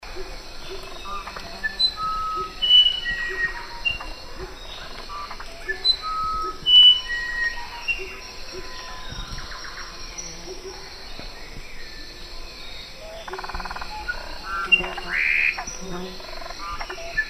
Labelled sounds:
Musician Wren (Cyphorhinus arada)
- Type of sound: song
- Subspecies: griseolateralis
- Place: Itaituba, Para, Brazil
- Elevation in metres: 240
- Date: 2013-02-01 08:00